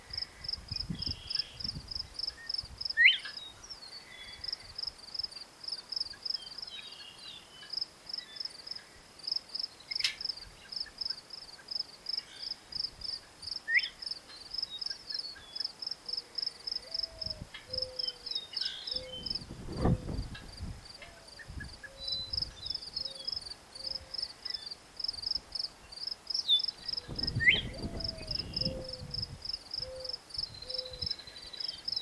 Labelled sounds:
Northern Bobwhite (Colinus virginianus)
- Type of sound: song
- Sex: male
- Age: adult
- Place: New Market Township (near Hoagland), Highland County, Ohio, United States
- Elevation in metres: 320
- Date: 2023-05-27 17:34
- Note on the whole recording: Bird singing from cover in a short grass field with scattered mixed trees and shrubs (coniferous and deciduous) near a lake. Bird seen briefly after calling when it flew across the road into dense ground cover under dense shrubbery